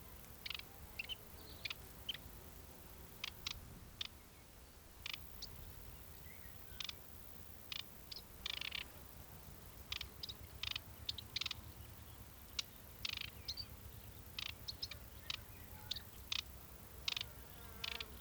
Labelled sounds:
Sedge Warbler (Acrocephalus schoenobaenus)
- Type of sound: alarm call, subsong
- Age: adult
- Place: Gmina Krzywiń (near Jerka), Kościan County, Greater Poland Voivodeship, Poland
- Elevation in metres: 70
- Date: 2021-08-10 11:01
- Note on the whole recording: Flooded meadows in small river valley. Insects. Recorder ZoomH5 + Sennheiser MKE600. No edit. The same bird as on XC672748